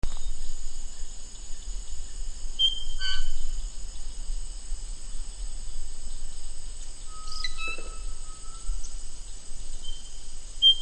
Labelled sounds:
Black-headed Parrot (Pionites melanocephalus)
- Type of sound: call
- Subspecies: pallidus
- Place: Yachana forest reserve, 17km SE Loreto, Napo Province, Ecuador
- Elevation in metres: 475
- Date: 2007-12-24 17:30
- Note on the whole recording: An electronic bellbird-like call